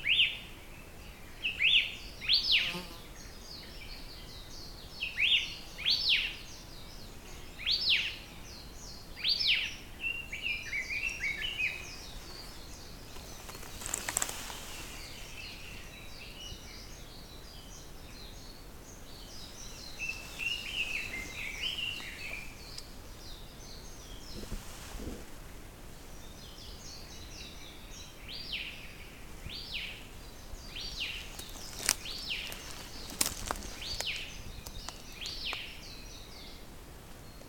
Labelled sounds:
Hawaii Elepaio (Chasiempis sandwichensis)